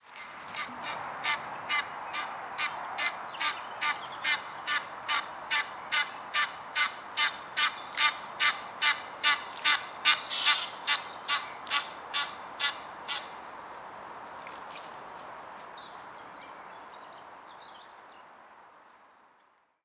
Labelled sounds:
Egyptian Goose (Alopochen aegyptiaca)
- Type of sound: flight call
- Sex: female, male
- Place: Coombe Country park, Coventry, Warwickshire, England, United Kingdom
- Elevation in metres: 80
- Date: 2021-03-25 19:01